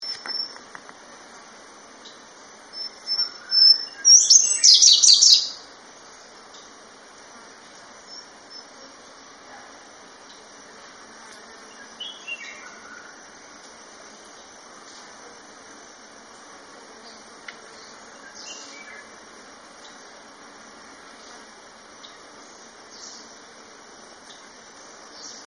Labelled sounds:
Indian Blue Robin (Larvivora brunnea)
- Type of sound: song
- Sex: male
- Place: Matheran, Raigad, Maharashtra, India
- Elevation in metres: 750
- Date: 2017-03-23 07:30